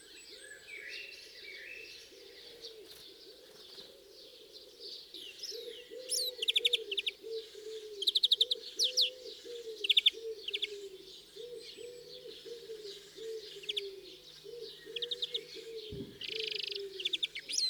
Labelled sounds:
European Greenfinch (Chloris chloris)